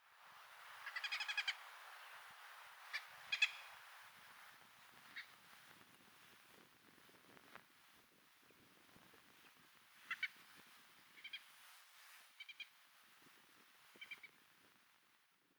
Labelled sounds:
Gull-billed Tern (Gelochelidon nilotica)
- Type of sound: call
- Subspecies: nilotica
- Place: Langue de Barbarie NP, Saint-Louis, Senegal
- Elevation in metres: 1
- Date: 2015-06-19 18:00